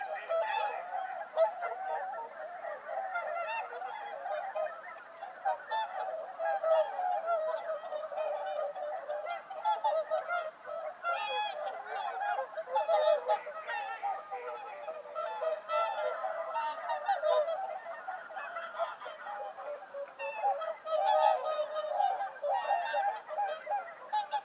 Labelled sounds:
Whooper Swan (Cygnus cygnus)